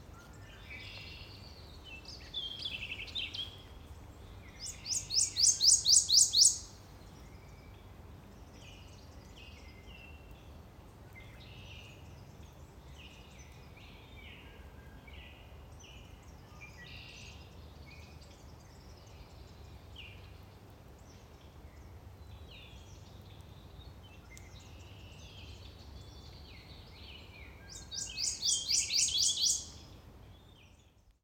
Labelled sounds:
Prothonotary Warbler (Protonotaria citrea)
- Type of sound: song